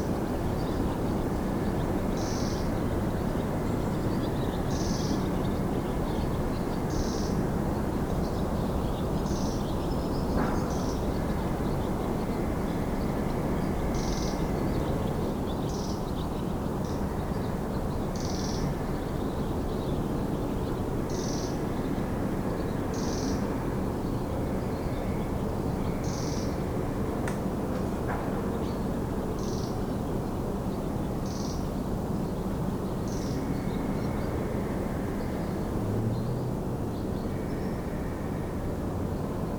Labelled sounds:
Red-breasted Flycatcher (Ficedula parva)
- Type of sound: call